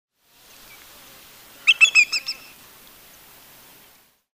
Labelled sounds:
Greater Yellowlegs (Tringa melanoleuca)
- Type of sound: flight call
- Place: River Lakes Conservation Area near Viera, Brevard Co, Florida, United States
- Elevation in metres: 0
- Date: 2018-12-06 09:18
- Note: one took flight